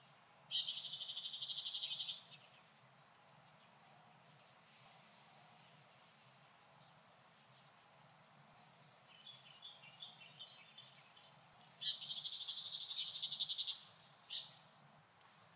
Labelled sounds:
Tiger Shrike (Lanius tigrinus)
- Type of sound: call
- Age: adult
- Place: 茅家埠, Hang Zhou Shi, Zhe Jiang Sheng, China
- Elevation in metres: 10
- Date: 2014-05-22 8:50